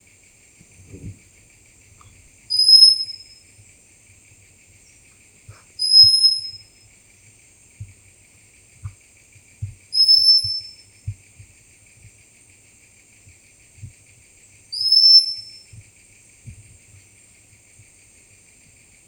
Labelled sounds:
Black-faced Hawk (Leucopternis melanops)
- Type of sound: call
- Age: juvenile
- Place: Presidente Figueiredo, Amazonas, Brazil
- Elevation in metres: 100
- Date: 2018-04-07 11:30